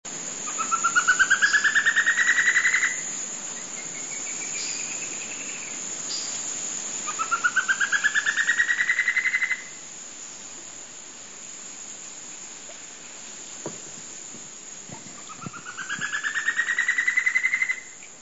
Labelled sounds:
Plumbeous Antbird (Myrmelastes hyperythrus)
- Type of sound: song
- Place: La Selva Lodge, Sucumbios/Napo, Ecuador
- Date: 1996-07-26